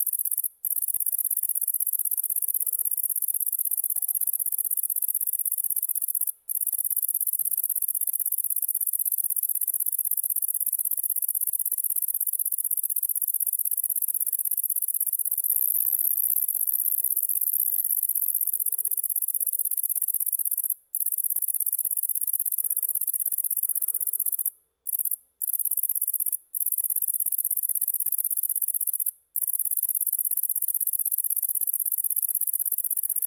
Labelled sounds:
Great Green Bush-cricket (Tettigonia viridissima)
- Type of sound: calling song